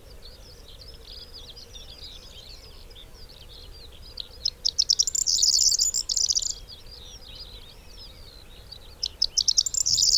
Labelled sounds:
Corn Bunting (Emberiza calandra)
- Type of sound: song